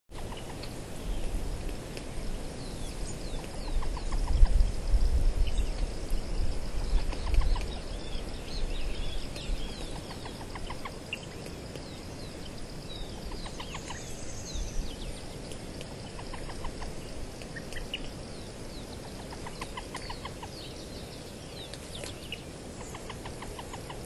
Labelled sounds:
Spot-flanked Gallinule (Porphyriops melanops)
- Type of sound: song
- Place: Alrededores Paso Centurión, Cerro Largo, Uruguay
- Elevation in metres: 70
- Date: 2015-10-31 10:00